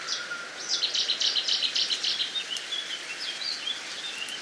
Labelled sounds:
Cetti's Warbler (Cettia cetti)
- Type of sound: song
- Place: Gerani, Chania, Crete, Greece
- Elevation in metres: 10
- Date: 2013-05-09 07:00
- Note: Lito Beach Hotel